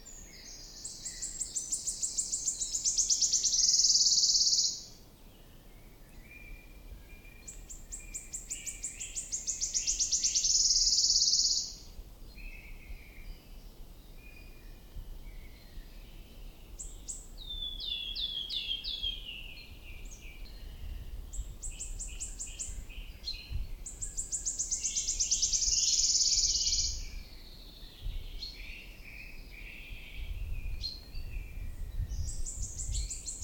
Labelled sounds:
Wood Warbler (Phylloscopus sibilatrix)
- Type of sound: song